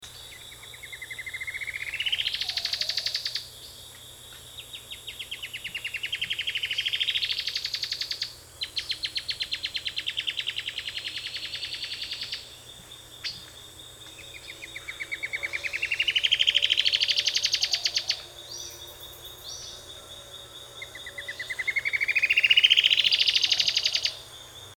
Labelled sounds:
Striped Woodcreeper (Xiphorhynchus obsoletus)
- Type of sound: song
- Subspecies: palliatus
- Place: Yasuní Research Station, Parque Nacional Yasuní, Orellana, Ecuador
- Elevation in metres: 250
- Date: 2010-08-18 13:50